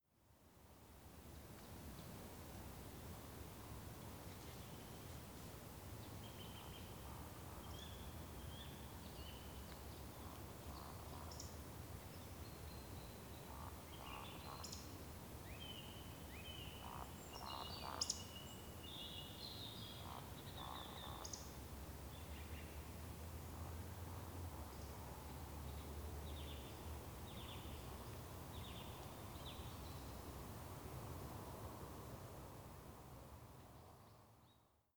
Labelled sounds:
Eurasian Woodcock (Scolopax rusticola)
- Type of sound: song
- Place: Naturpark Stromberg-Heuchelberg, Baden-Württemberg, Germany
- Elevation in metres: 300
- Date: 2021-05-23 22:01